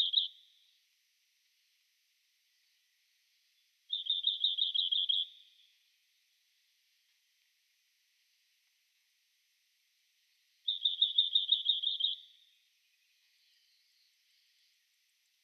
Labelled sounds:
Rock Wren (Salpinctes obsoletus)
- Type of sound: song